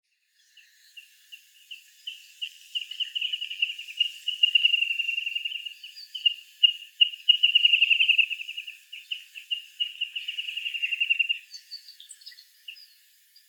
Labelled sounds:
Reed Parrotbill (Calamornis heudei)
- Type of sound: call, duet, song
- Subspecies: polivanovi
- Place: Cape Nanhui, China
- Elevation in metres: 0
- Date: 2021-02-22 11:30
- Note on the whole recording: Galaxy S10+